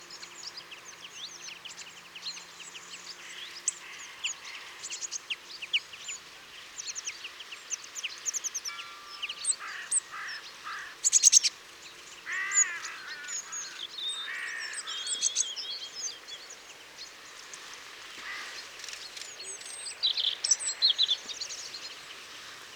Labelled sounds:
Eurasian Blue Tit (Cyanistes caeruleus)
- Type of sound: Bird in migration, flight call
- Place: Carolles, Manche, Normandie, France
- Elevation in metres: 40
- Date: 2021-10-23 09:00